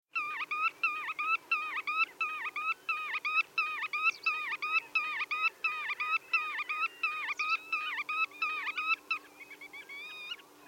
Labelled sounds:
Black-tailed Godwit (Limosa limosa)
- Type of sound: song
- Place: Segerstads fyr, Öland, Sweden
- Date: 2009-04-24